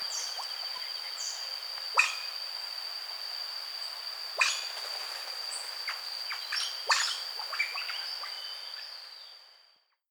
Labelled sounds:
Red-bellied Grackle (Hypopyrrhus pyrohypogaster)
- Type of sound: call
- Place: RNA Arrierito Anqioqueño, Anorí, Antioquia, Colombia
- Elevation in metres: 1600
- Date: 2020-03-09 06:30
- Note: same as XC533962